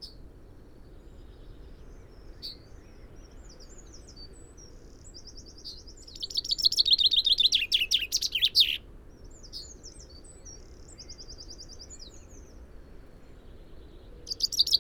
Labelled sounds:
Common Chaffinch (Fringilla coelebs)
- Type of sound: song